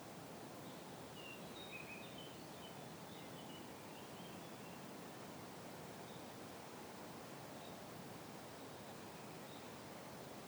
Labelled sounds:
Common Blackbird (Turdus merula)
- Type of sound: song
- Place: Bobingen / Schwettinger -in Bayern, Germany
- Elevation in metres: 516
- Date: 2019-06-03 15:30